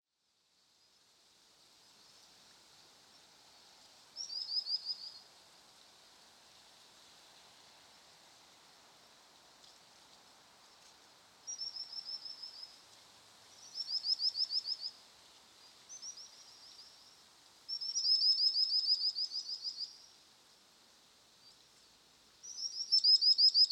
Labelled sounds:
Common Sandpiper (Actitis hypoleucos)
- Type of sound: call, song
- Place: Robertsfors Ö, Robertsfors Municipality, Västerbottens län, Sweden
- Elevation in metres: 0
- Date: 2022-07-27 23:00
- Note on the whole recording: Passive recording with binaural array